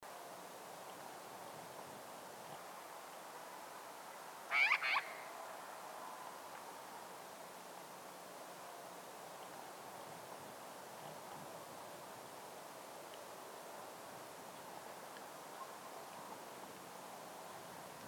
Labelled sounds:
Asir Magpie (Pica asirensis)
- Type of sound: call
- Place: Al Gathal, Tanomah, Aseer Province, Saudi Arabia
- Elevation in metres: 2300
- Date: 2021-12-01 16:37